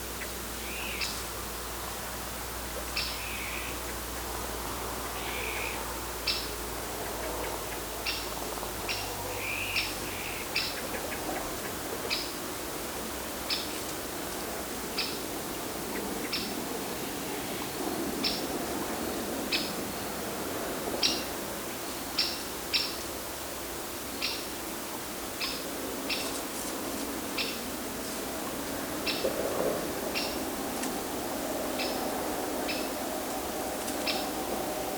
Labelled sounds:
Great Spotted Woodpecker (Dendrocopos major)
- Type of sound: call